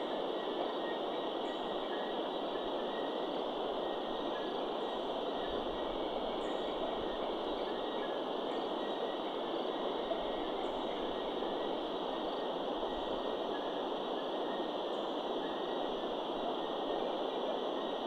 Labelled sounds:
Usambara Eagle-Owl (Bubo vosseleri)
- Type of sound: song